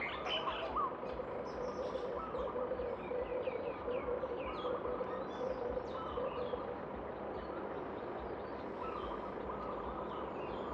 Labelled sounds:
Red Collared Dove (Streptopelia tranquebarica)
- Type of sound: song
- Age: adult
- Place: Cha Am, near Nong Chaeng Alley, Thailand
- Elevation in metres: 10
- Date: 2023-02-05 08:41